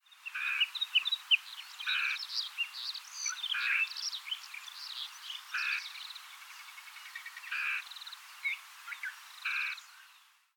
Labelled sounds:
Common Whitethroat (Curruca communis)
- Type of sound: song
- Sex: male
- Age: adult
- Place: City of Matlosana, Southern DC, North West, South Africa
- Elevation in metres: 1400
- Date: 2020-01-15 06:00
- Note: Bird calling from top of bush